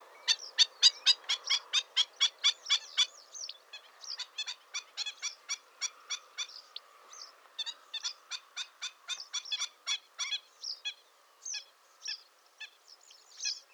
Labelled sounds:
Black-winged Stilt (Himantopus himantopus)
- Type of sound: call
- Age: adult
- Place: Lesbos, North Aegean Region, Decentralized Administration of the Aegean, Greece
- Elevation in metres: 0
- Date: 2021-06-26 09:00